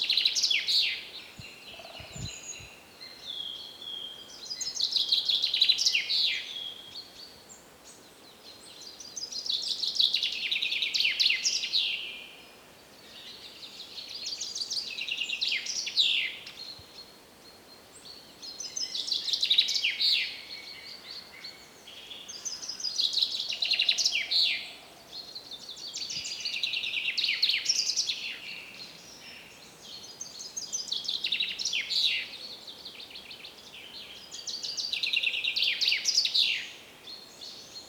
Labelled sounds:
Common Chaffinch (Fringilla coelebs)